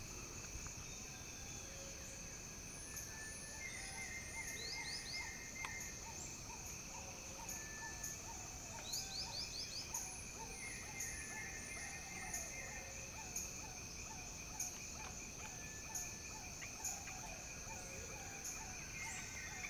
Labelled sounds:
Goeldi's Antbird (Percnostola goeldii)
- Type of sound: song
- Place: Feijó, Acre - Gleba Afluente, Brazil
- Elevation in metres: 220
- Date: 2017-08-19 08:50